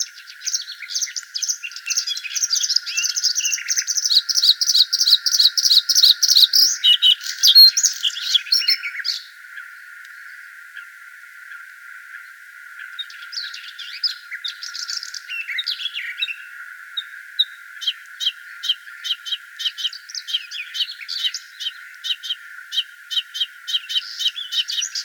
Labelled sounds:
Bluethroat (Luscinia svecica)
- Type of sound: song